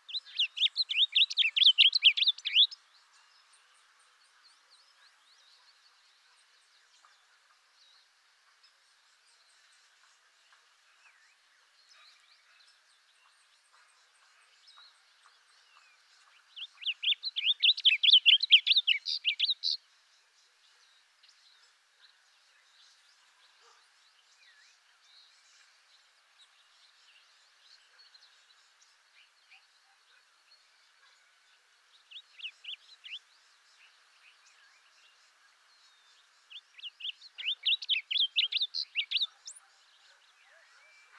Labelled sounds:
Blue Grosbeak (Passerina caerulea)
- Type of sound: song